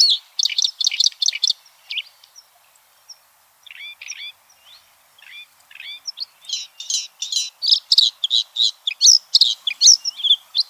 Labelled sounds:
Bluethroat (Luscinia svecica)
- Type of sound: song